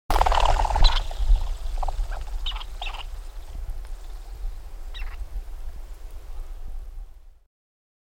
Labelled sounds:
Grey Partridge (Perdix perdix)
- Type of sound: flight call
- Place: Gmina Wieczfnia Kościelna (near Bąki), mławski, mazowieckie, Poland
- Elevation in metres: 150
- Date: 2017-02-01 14:00